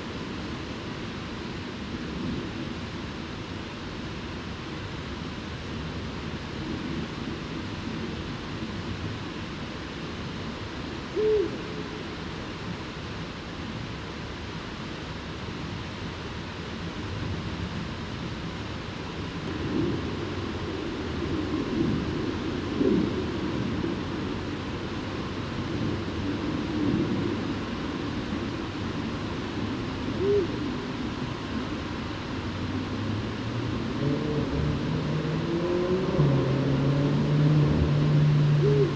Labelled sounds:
Eurasian Eagle-Owl (Bubo bubo)